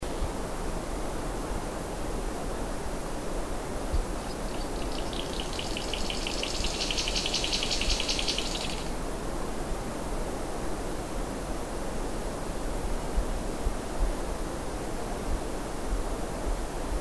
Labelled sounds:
King of Saxony Bird-of-paradise (Pteridophora alberti)
- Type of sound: song
- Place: Yabohema, Baliem Valley, Papua, Indonesia
- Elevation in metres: 2700
- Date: 2008-08-12